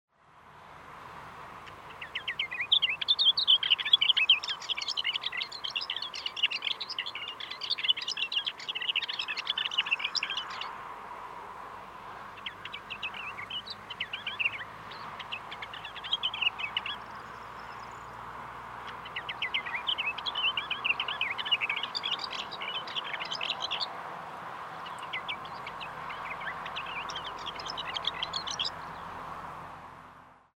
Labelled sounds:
Booted Warbler (Iduna caligata)
- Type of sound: song
- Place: Białystok, Podlaskie Voivodeship, Poland
- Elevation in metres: 130
- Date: 2022-06-06 15:30